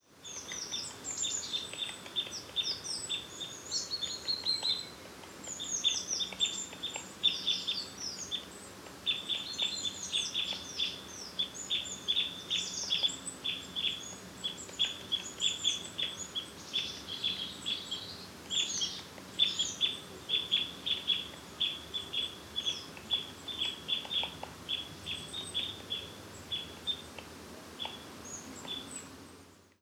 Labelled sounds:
Parrot Crossbill (Loxia pytyopsittacus)
- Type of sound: flight call
- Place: Bullmark, Umeå Municipality, Västerbotten County, Sweden
- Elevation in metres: 70
- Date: 2022-10-19 07:00